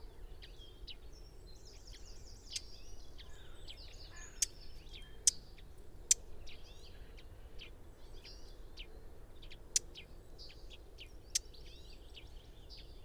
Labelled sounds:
Lesser Whitethroat (Curruca curruca)